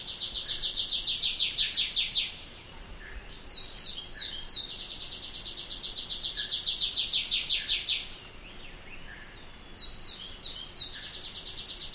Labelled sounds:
Buff-rumped Warbler (Myiothlypis fulvicauda)
- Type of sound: song